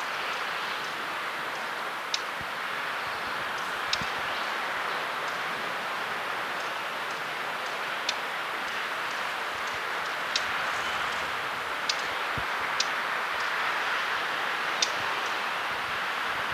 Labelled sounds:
Lesser Whitethroat (Curruca curruca)
- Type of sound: call